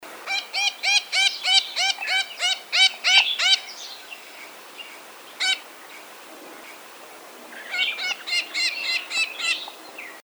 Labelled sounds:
Echo Parakeet (Psittacula eques)
- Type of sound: call
- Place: Black River Gorge National Park, Machabee trail, Mauritius
- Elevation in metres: 600
- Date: 2012-11-19